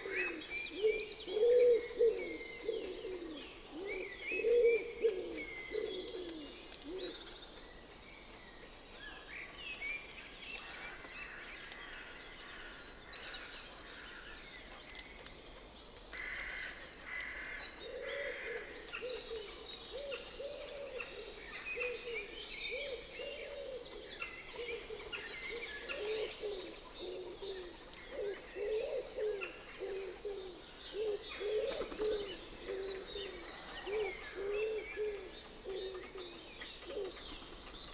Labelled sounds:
Common Wood Pigeon (Columba palumbus)
- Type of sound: song